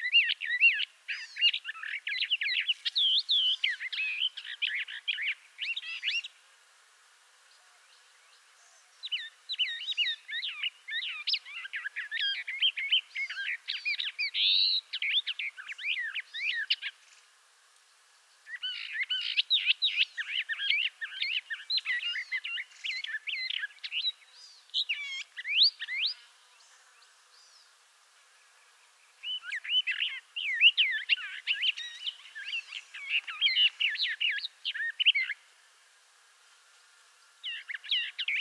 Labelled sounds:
Grey Thrasher (Toxostoma cinereum)